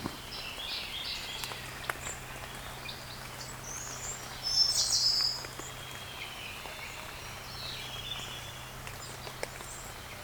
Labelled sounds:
Tristram's Bunting (Emberiza tristrami)
- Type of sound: song